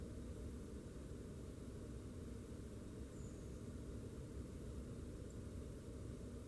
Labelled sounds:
Redwing (Turdus iliacus)
- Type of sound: nocturnal flight call
- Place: Barcelona, Barcelona, Catalunya, Spain
- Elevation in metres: 80
- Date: 2022-10-13 05:00